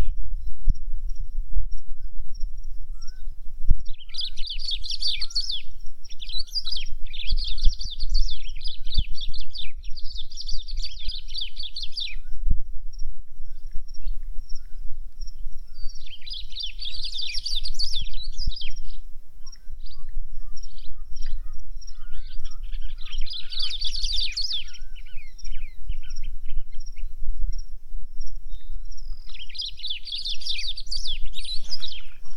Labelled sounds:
Black-throated Saltator (Saltatricula atricollis)
- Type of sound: song